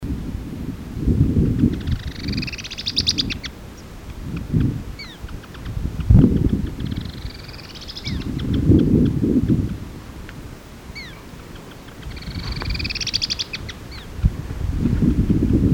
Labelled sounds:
Stout-billed Cinclodes (Cinclodes excelsior)
- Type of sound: call, song
- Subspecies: excelsior
- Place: Tungurahua: 1 km SE Lag. del Tambo, Cordillera de los Llanganates, Ecuador
- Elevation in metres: 3700
- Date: 1992-05-03 10:15